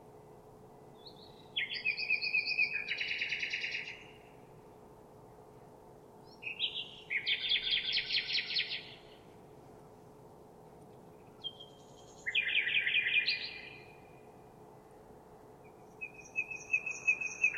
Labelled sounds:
Common Nightingale (Luscinia megarhynchos)
- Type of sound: song